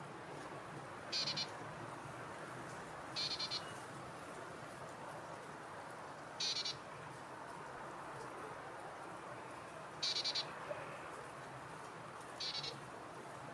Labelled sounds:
Desert Whitethroat (Curruca minula)
- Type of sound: call
- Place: Minab, Hormozgan Province, Iran
- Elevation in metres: 30
- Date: 2019-02-06 08:00